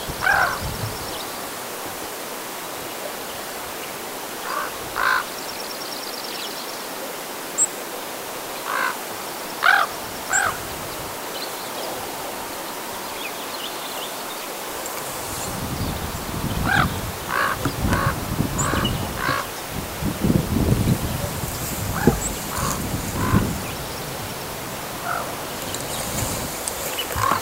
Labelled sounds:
Northern Raven (Corvus corax)
- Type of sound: call